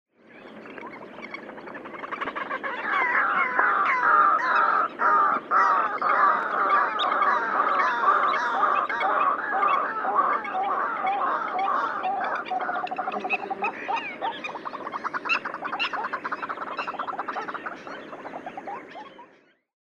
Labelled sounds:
White-breasted Waterhen (Amaurornis phoenicurus)